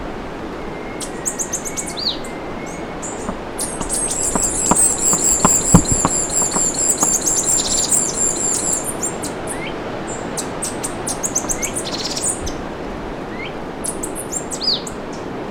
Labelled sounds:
Bananaquit (Coereba flaveola)
- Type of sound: song
- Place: Caracaraí, Roraima, Brazil
- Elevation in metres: 1000
- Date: 2016-02-02 07:00